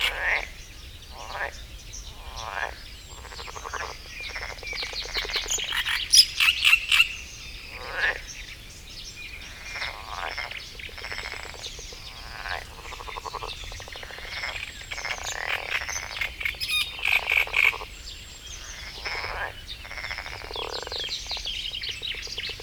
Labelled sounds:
Marsh Frog (Pelophylax ridibundus)
- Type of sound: advertisement call